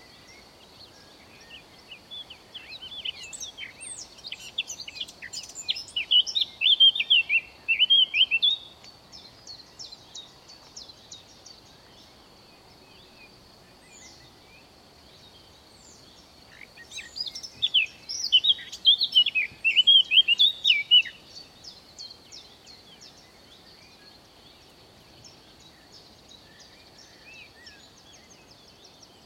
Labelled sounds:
Eurasian Blackcap (Sylvia atricapilla)
- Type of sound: song